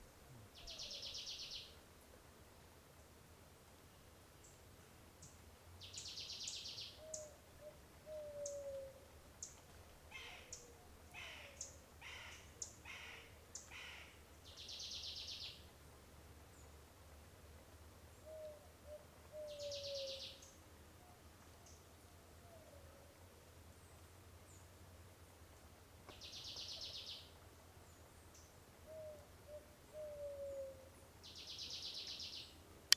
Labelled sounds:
Jamaican Vireo (Vireo modestus)
- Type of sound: song